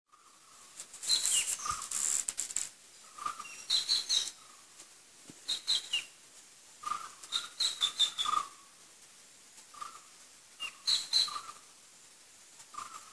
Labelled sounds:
Square-tailed Bulbul (Hypsipetes ganeesa)
- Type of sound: call
- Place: Neelikkal, Silent Valley National Park (near Padavayal), Palakkad, Kerala, India
- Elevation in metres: 950
- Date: 2014-02-08 09:00
- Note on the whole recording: calling while flying at about 40 ft